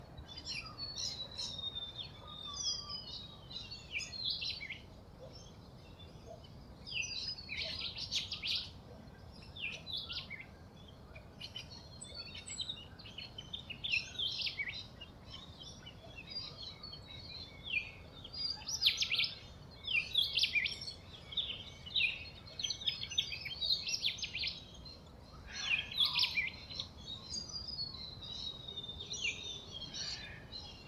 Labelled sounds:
Rufous Whistler (Pachycephala rufiventris)
- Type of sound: call
- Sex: male
- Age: adult
- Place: Anstead Bushland Reserve, Australia
- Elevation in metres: 60
- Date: 2021-06-07 08:00
- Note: Male Rufous Whistler, some Noise Reduction applied